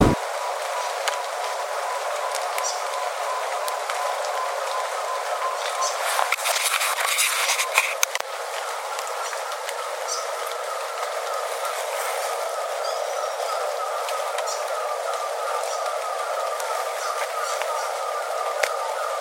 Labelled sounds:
Red-breasted Partridge (Arborophila hyperythra)
- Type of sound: song
- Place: Silau Silau trail, Mount Kinabalu, Sabah, Borneo, Malaysia
- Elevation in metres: 1600
- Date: 2012-11-12 12:04
- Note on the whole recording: a few notes from the beginning are missing